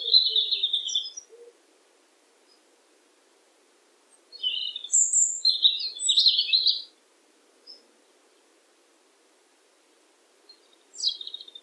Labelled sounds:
European Robin (Erithacus rubecula)
- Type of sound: song